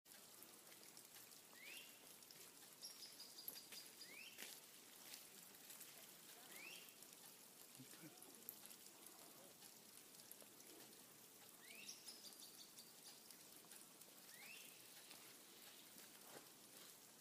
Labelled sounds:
Great Crested Flycatcher (Myiarchus crinitus)
- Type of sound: call
- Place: Eddyville, Lincoln County, Oregon, United States
- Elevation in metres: 30
- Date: 2015-10-29 10:00